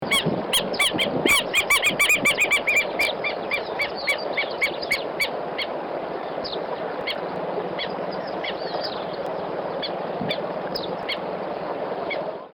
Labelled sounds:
Southern Lapwing (Vanellus chilensis)
- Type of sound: call, song
- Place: Paiva Lake, Mariana MG, Brazil
- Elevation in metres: 730
- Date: 2008-01-19 08:25
- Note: 02 birds (par)